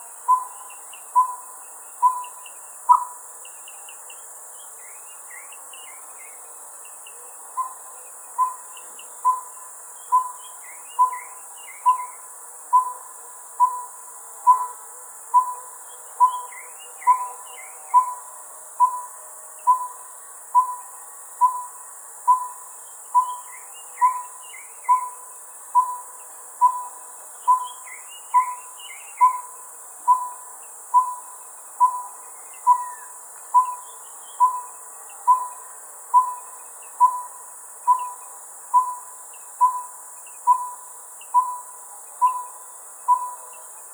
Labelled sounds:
Red-rumped Tinkerbird (Pogoniulus atroflavus)
- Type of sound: song